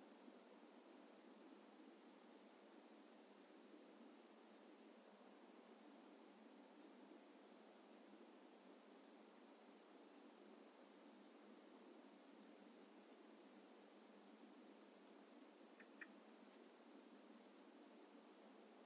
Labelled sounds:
Common Blackbird (Turdus merula)
- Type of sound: call